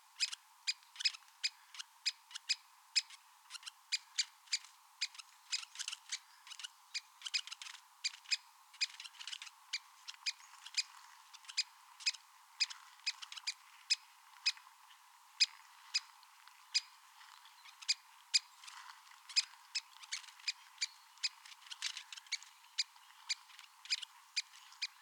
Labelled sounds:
Lesser Spotted Woodpecker (Dryobates minor)